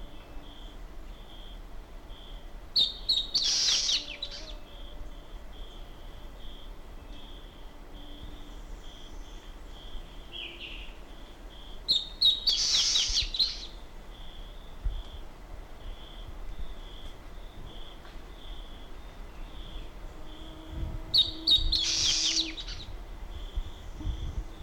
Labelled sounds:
Streak-headed Antbird (Drymophila striaticeps)
- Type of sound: song